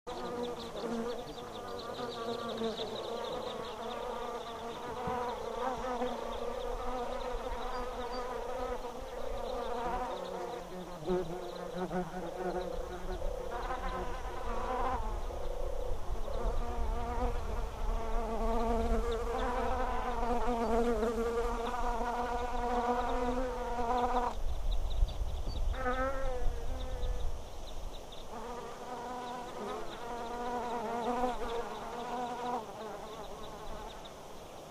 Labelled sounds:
Red Crossbill (Loxia curvirostra)
- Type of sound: call, flight call, song
- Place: refugio de la serpiente, estepa, Sevilla, Andalucía, Spain
- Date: 2015-07-17